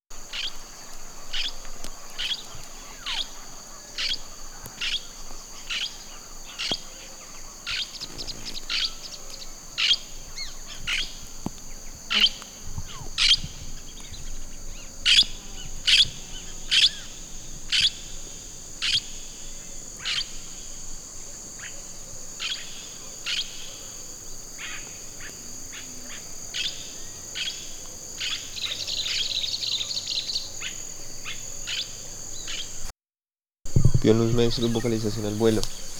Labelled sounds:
Blue-headed Parrot (Pionus menstruus)
- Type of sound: flight call
- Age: adult
- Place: Bosque de Guaduas - Finca Cuernavaca / Morelia, Caquetá, Colombia
- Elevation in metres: 240
- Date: 2023-08-27 08:00